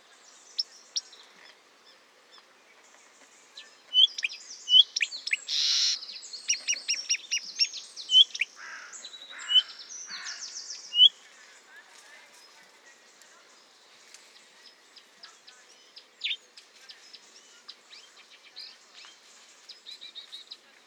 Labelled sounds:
Marsh Warbler (Acrocephalus palustris)